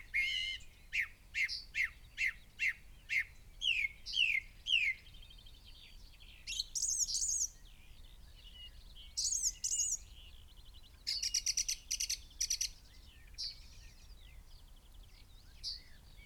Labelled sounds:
Song Thrush (Turdus philomelos)
- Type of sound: song